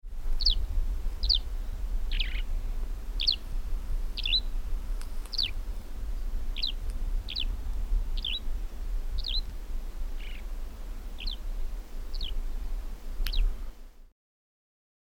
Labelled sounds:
Eurasian Skylark (Alauda arvensis)
- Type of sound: flight call
- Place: Gmina Dzierzgowo, Mława County, mazowieckie, Poland
- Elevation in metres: 150
- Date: 2018-10-27 09:30